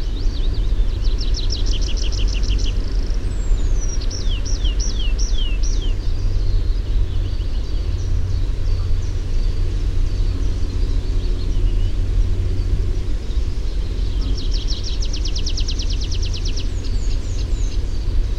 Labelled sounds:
Tree Pipit (Anthus trivialis)
- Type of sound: song